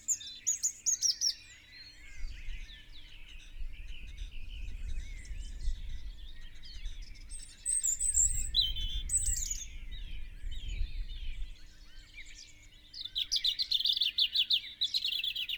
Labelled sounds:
European Robin (Erithacus rubecula)
- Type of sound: song